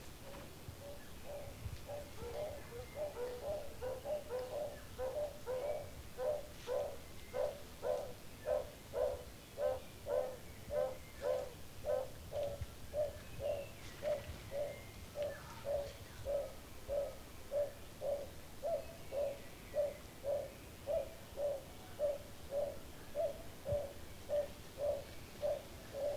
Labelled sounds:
Narina Trogon (Apaloderma narina)